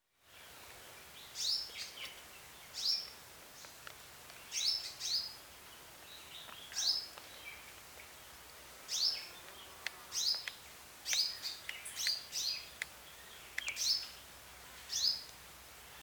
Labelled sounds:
Vigors's Sunbird (Aethopyga vigorsii)
- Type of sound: call
- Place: Thane, Thane, Maharashtra, India
- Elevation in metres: 100
- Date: 2014-11-28 08:30